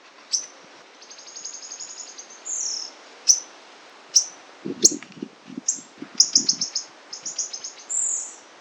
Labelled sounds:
Olive-green Tanager (Orthogonys chloricterus)
- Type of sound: call
- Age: adult
- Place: Rio do Oeste, State of Santa Catarina, Brazil
- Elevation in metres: 380
- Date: 2022-06-29 14:00